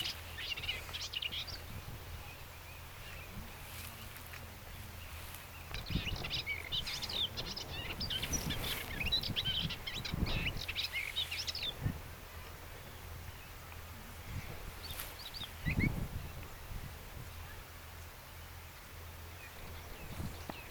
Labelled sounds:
Melodious Warbler (Hippolais polyglotta)
- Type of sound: song
- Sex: male
- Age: adult
- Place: Arrondissement d'Arles (near Saintes-Maries-de-la-Mer), Bouches-du-Rhone, Provence-Alpes-Côte d'Azur, France
- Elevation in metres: 0
- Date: 2022-04-29 10:30